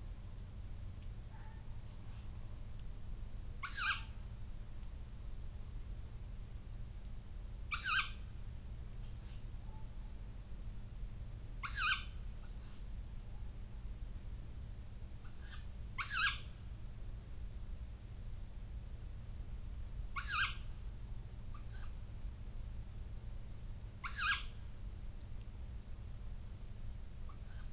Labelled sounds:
Tawny Owl (Strix aluco)
- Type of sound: call